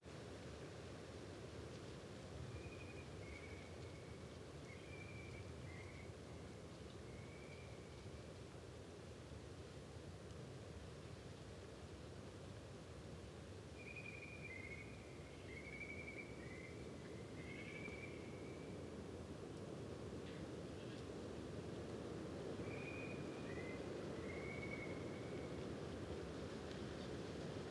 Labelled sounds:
Eurasian Whimbrel (Numenius phaeopus)
- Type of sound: nocturnal flight call
- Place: Knockabbey, Louth, County Louth, Ireland
- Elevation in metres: 40
- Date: 2023-04-18 02:00
- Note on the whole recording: Flock of migrating Whimbrel (NocMig)